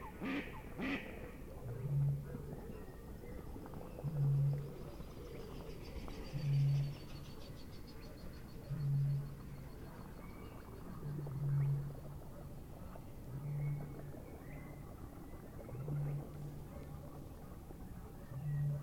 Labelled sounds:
Eurasian Bittern (Botaurus stellaris)
- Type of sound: song